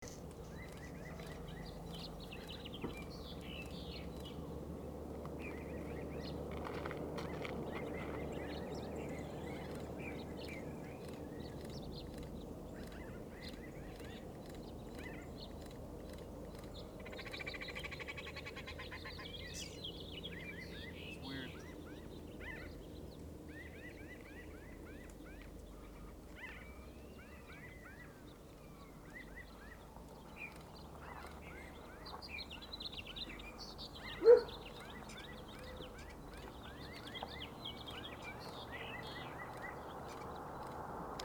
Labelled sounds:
Pinyon Jay (Gymnorhinus cyanocephalus)
- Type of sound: call
- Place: Buckhorn Road, West Loveland, Larimer County, Colorado, United States
- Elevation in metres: 1600
- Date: 2015-03-07 08:30
- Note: Low-pitch trill at 0:17. Large flock (120 jays) moving between shrubby hillside (mountain mahogany) and managed landscape in low-density residential area in valley between hogbacks (low ridges)